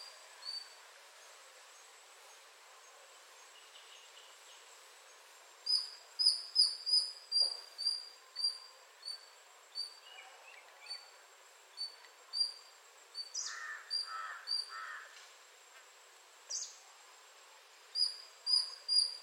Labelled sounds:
Greenish Warbler (Phylloscopus trochiloides)
- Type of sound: song